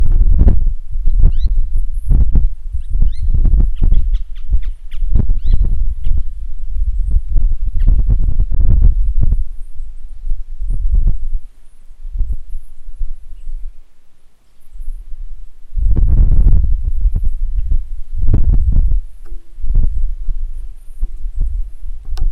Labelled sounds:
Azara's Spinetail (Synallaxis azarae)
- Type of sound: call
- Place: Santa Rosa de Osos, Antioquia, Colombia
- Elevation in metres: 2700
- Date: 2016-04-14 07:30
- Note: some individuals were foraging at forest edge on the ground. Recording distance was 5 meters